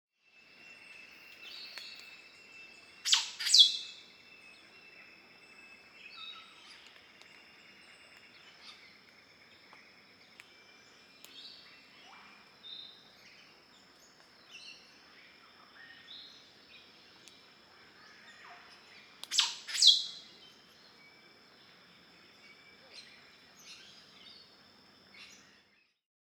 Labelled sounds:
Eastern Whipbird (Psophodes olivaceus)
- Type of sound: song
- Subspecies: lateralis
- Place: Wooroonooran, Tablelands Regional, Queensland, Australia
- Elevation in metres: 700
- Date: 2020-01-17 07:30